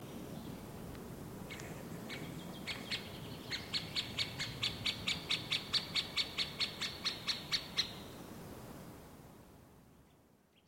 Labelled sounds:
Middle Spotted Woodpecker (Dendrocoptes medius)
- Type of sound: call
- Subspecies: medius
- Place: Forêt Domaniale de Rambouillet (near Gambaiseuil), Yvelines, Île-de-France, France
- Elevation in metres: 170
- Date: 2018-04-03 11:00